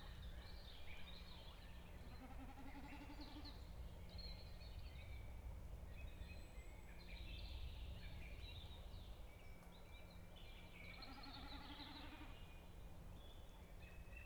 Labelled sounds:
Eurasian Woodcock (Scolopax rusticola)
- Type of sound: song